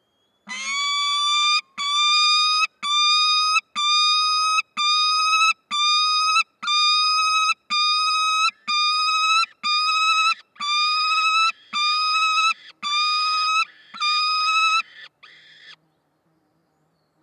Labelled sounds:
Peregrine Falcon (Falco peregrinus)
- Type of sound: call